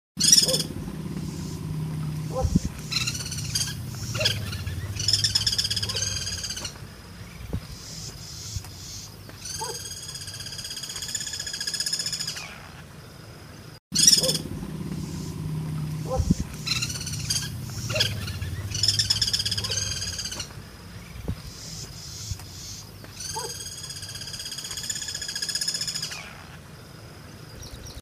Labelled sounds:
Guira Cuckoo (Guira guira)
- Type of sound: call
- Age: adult
- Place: Samaipata, Bolivia
- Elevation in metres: 1700
- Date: 2017-02-20 15:30